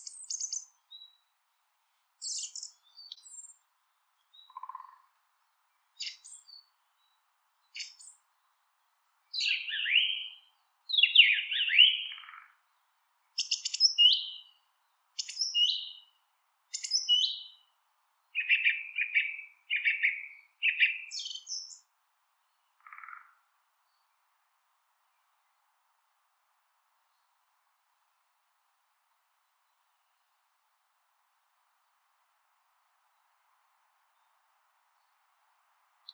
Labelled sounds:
Song Thrush (Turdus philomelos)
- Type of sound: song